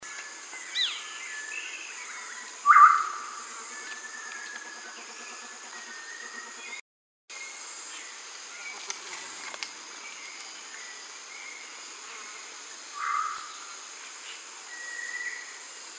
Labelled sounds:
Black-capped Tinamou (Crypturellus atrocapillus)
- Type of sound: song
- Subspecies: atrocapillus
- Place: Reserva Extrativista Alto Juruá. Foz do Breu, Brazil
- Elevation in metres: 230
- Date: 1999-09-14 17:00
- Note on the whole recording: Terra firme forest. 60 secs excised between second and third vocalisations